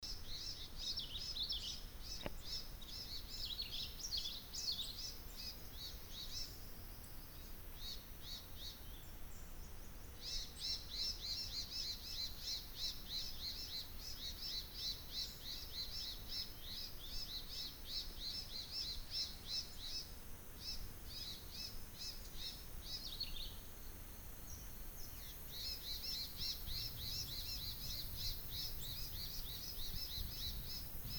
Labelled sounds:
Lesser Greenlet (Pachysylvia decurtata)
- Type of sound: call, song
- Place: Pipeline Road, Soberania National Park, Panama
- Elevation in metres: 70
- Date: 2017-04-09 09:44
- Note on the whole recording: Several Lesser Greenlets were calling and singing within 1 to 2 m of one another. Black-striped Woodcreeper sang at 0:56